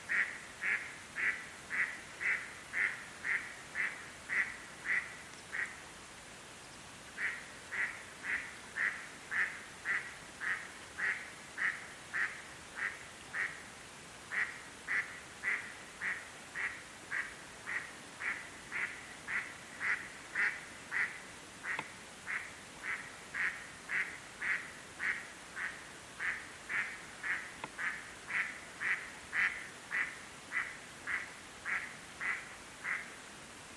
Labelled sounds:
Mallard (Anas platyrhynchos)
- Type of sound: call
- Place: Järveküla, Tarvastu Parish, Viljandi maakond, Estonia
- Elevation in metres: 50
- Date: 2016-04-09 19:30
- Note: Noise removal w/ Audacity